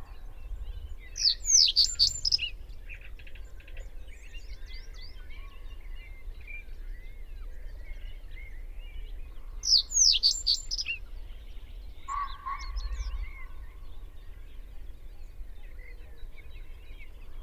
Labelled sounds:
Common Reed Bunting (Emberiza schoeniclus)
- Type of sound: song